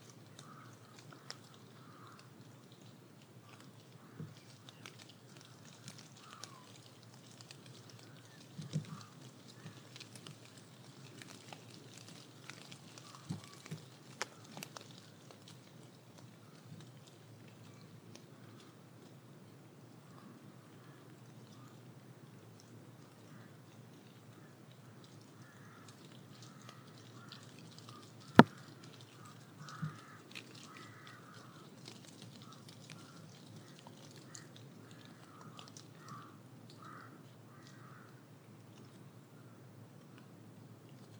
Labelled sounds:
Rook (Corvus frugilegus)